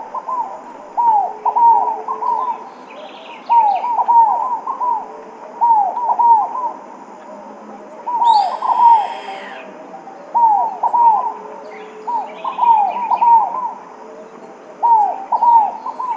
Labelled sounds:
Scaled Dove (Columbina squammata)
- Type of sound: canto